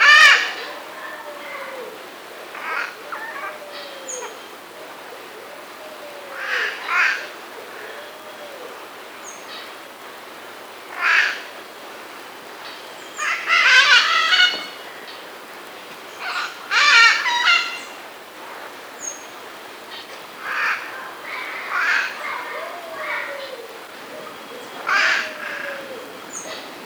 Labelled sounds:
Red-shouldered Macaw (Diopsittaca nobilis)
- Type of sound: call